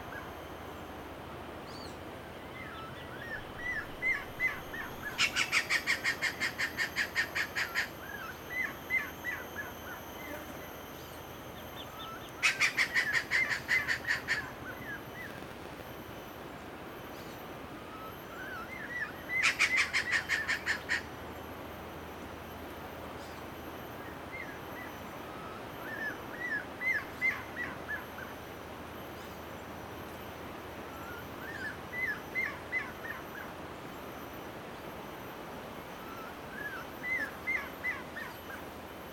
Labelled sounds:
Stork-billed Kingfisher (Pelargopsis capensis)